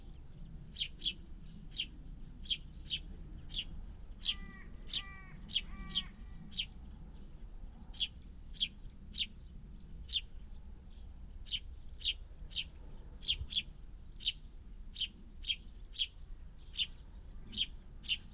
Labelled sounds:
Eurasian Tree Sparrow (Passer montanus)
- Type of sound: call
- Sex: female, male
- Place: Ryedale District (near West Lutton), North Yorkshire, England, United Kingdom
- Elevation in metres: 100
- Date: 2014-01-05 08:20